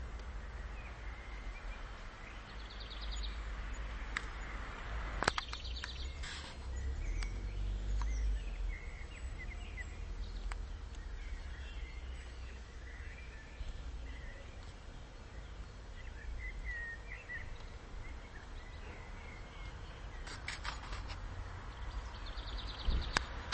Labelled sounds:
Lesser Whitethroat (Curruca curruca)
- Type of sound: song
- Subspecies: curruca
- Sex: male
- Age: adult
- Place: Gmina Kęty (near Kęty), Powiat oświęcimski, Małopolskie, Poland
- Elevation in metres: 280
- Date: 2021-05-29 18:00
- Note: garden near the block